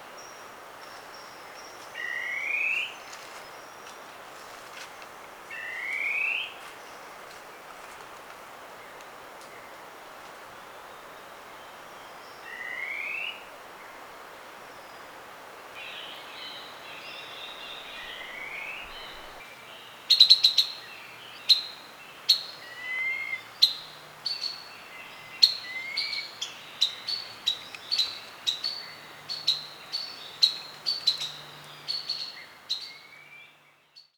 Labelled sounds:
Streaked Wren-Babbler (Gypsophila brevicaudata)